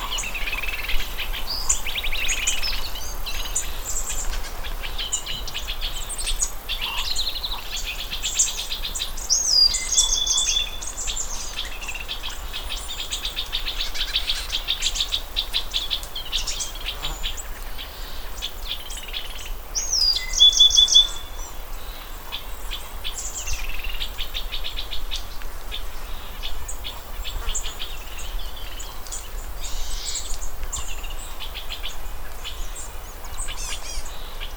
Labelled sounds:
Bewick's Wren (Thryomanes bewickii)